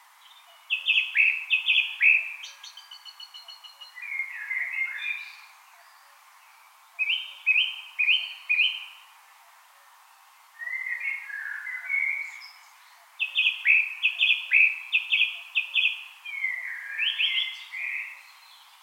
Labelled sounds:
Song Thrush (Turdus philomelos)
- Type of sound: song